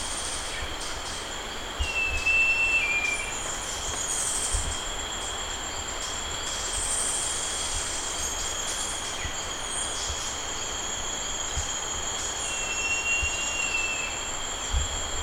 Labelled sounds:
Great Jacamar (Jacamerops aureus)
- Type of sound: song
- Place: Presidente Figueiredo, Presidente Figueiredo, Amazonas, Brazil
- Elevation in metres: 110
- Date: 2017-11-06 09:30